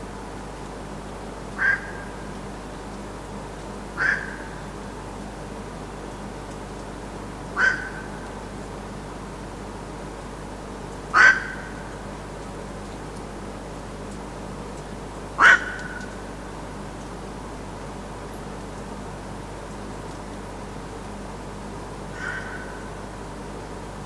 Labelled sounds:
Black-crowned Night Heron (Nycticorax nycticorax)
- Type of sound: nocturnal flight call
- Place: Montpellier, Hérault, Occitanie, France
- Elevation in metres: 40
- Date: 2021-05-27 01:53